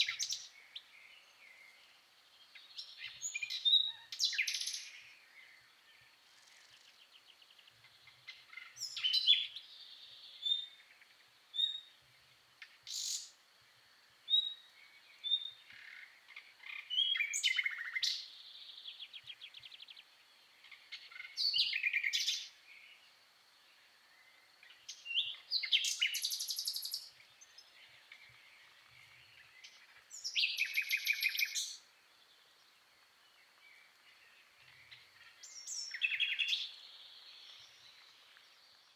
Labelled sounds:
Common Nightingale (Luscinia megarhynchos)